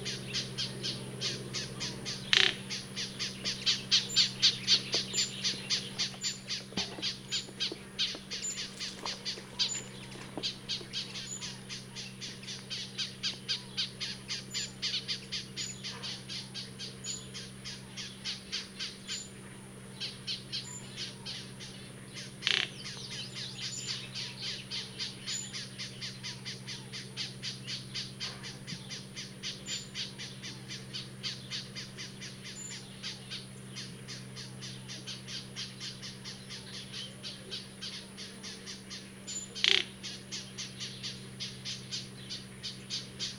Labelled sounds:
Greater Roadrunner (Geococcyx californianus)
- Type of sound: bill rattle